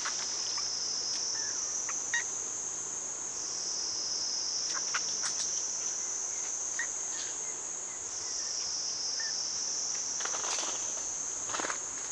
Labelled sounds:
Hoary-throated Barwing (Actinodura nipalensis)